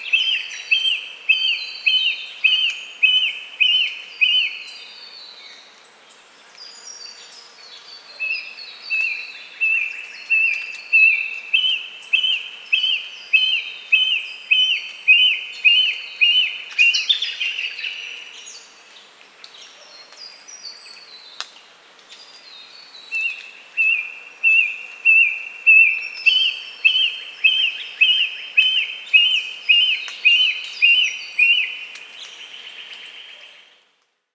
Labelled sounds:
Brush Cuckoo (Cacomantis variolosus)
- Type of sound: song